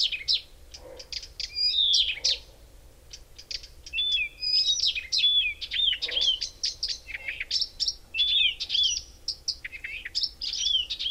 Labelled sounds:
Blyth's Reed Warbler (Acrocephalus dumetorum)